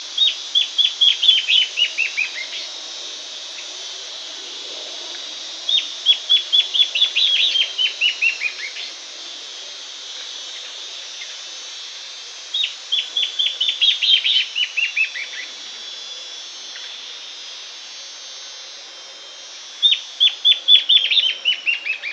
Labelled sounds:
Guianan Warbling Antbird (Hypocnemis cantator)
- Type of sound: song
- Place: Roura, Beauséjour, French Guiana
- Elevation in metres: 110
- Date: 2018-03-11 09:30